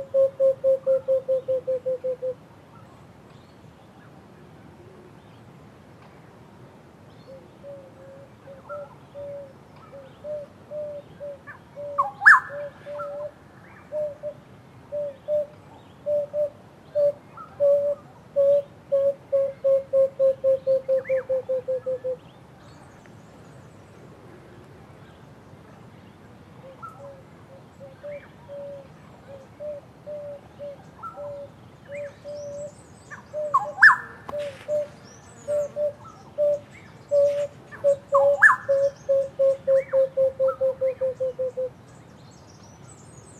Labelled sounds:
Emerald-spotted Wood Dove (Turtur chalcospilos)
- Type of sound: call